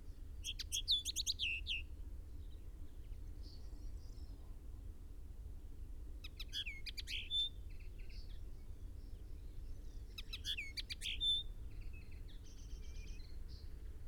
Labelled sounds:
Common Linnet (Linaria cannabina)